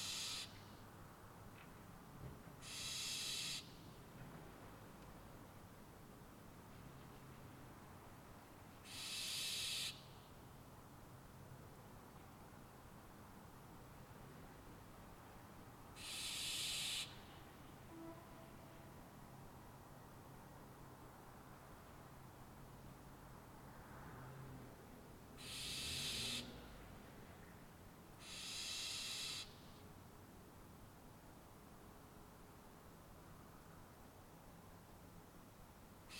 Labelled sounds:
Western Barn Owl (Tyto alba)